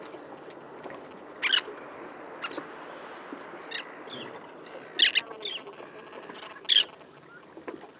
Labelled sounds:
Roseate Tern (Sterna dougallii)
- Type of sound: flight call
- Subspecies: bangsi
- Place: Near Crooked Island, northeastern waters, Hong Kong, China
- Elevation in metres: 0
- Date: 2021-08-24 07:00
- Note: Mixed flock of Black-naped, Roseate and Bridled Terns around lightbuoy near harbour mouth. Normalised, 12dB HP filter at 700Hz